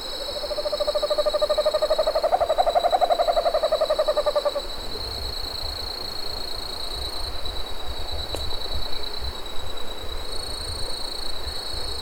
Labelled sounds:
Long-tufted Screech Owl (Megascops sanctaecatarinae)
- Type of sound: song